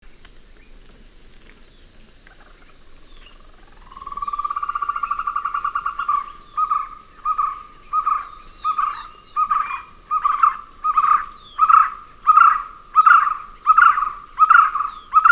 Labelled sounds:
White-cheeked Barbet (Psilopogon viridis)
- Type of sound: call
- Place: Netravali WLS, South Goa, Goa, India
- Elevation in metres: 200
- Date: 2009-05-08 07:00